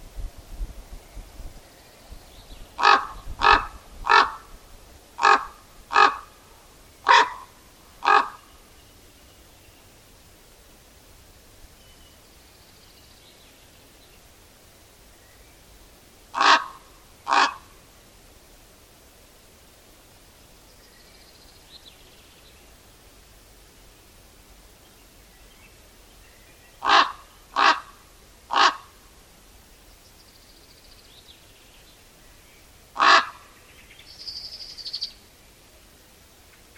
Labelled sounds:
Northern Raven (Corvus corax)
- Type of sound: call